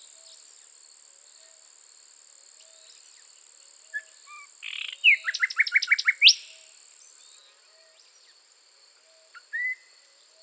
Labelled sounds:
Sinaloa Wren (Thryophilus sinaloa)
- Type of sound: song